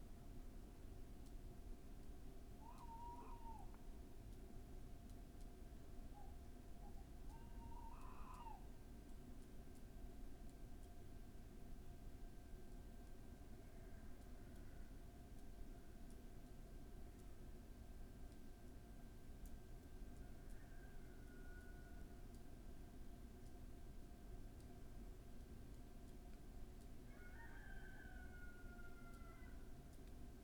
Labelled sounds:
Tawny Owl (Strix aluco)
- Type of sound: call
- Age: adult
- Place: Ryedale District, (near Helperthorpe), North Yorkshire, England, United Kingdom
- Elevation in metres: 90
- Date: 2020-12-05 06:29